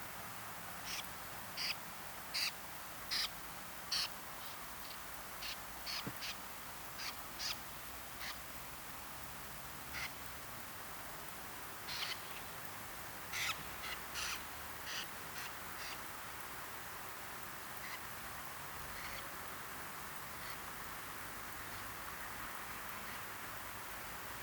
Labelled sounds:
Common Snipe (Gallinago gallinago)
- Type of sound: flight call, nocturnal flight call
- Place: Gif-sur-Yvette, Essonne, Île-de-France, France
- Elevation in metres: 60
- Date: 2020-12-06 17:30